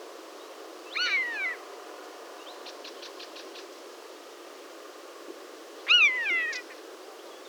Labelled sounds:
Common Buzzard (Buteo buteo)
- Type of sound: flight call
- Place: Aghione, Haute-Corse, Corse, France
- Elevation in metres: 70
- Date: 2021-03-01 10:30